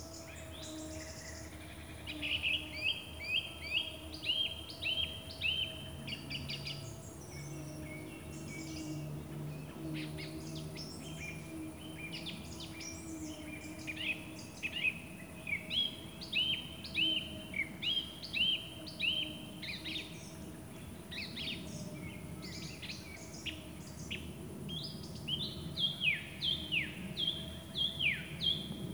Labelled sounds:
Song Thrush (Turdus philomelos)